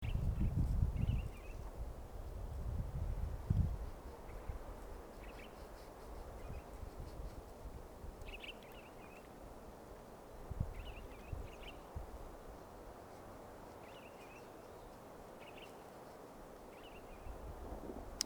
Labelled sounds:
Pine Grosbeak (Pinicola enucleator)
- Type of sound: call
- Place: Roosevelt National Forest (near Estes Park), Larimer County, Colorado, United States
- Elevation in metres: 2700
- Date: 2014-12-28 16:30
- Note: Two different call types being issued by two birds simultaneously